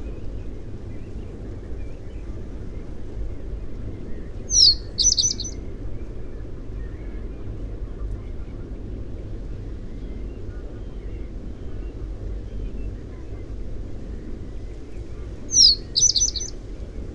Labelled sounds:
Common Reed Bunting (Emberiza schoeniclus)
- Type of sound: song